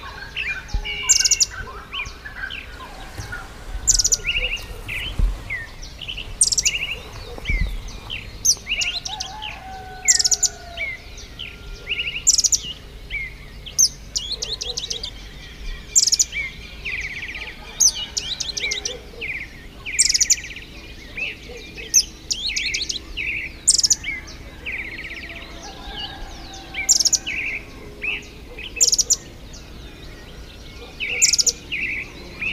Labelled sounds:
White-bellied Tyrannulet (Serpophaga munda)
- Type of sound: dawn song